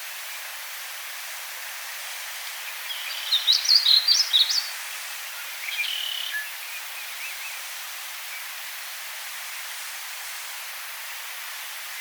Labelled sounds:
Painted Bunting (Passerina ciris)
- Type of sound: song